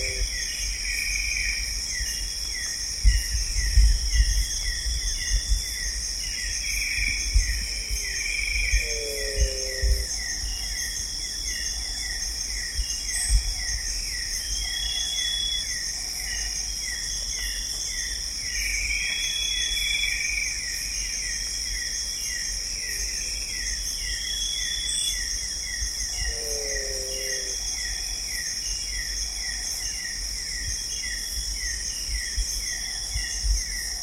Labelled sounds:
Bonaparte's Nightjar (Caprimulgus concretus)
- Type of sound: song